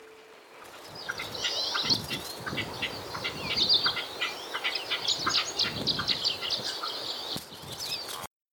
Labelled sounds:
Barbary Partridge (Alectoris barbara)
- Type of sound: call
- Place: Comarca Centro (near Tejeda), Las Palmas, Canarias, Spain
- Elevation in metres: 1000
- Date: 2017-04-14 12:40